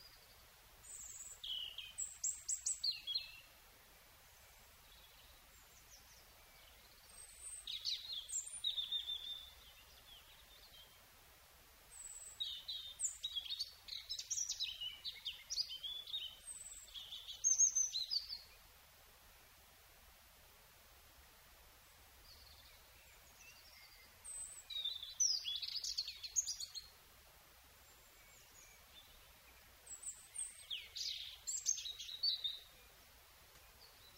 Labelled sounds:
European Robin (Erithacus rubecula)
- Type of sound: song